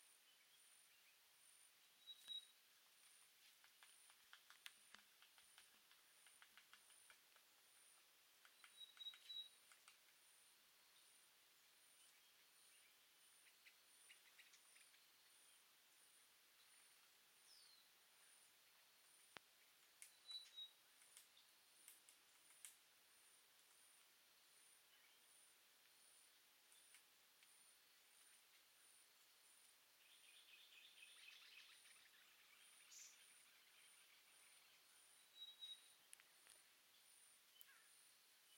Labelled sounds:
Red-cheeked Wattle-eye (Platysteira blissetti)
- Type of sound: song
- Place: Libassa Ecolodge, Margibi, Liberia
- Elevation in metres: 10
- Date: 2015-06-14 09:00
- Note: Background tapping is a Buff-spotted Woodpecker feeding nearby